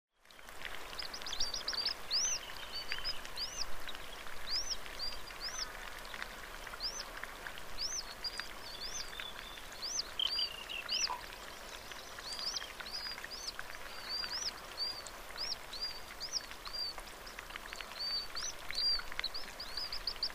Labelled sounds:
Little Stint (Calidris minuta)
- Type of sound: call
- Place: Filim, Al Wusta Governorate, Oman
- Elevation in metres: 0
- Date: 2023-01-20 17:00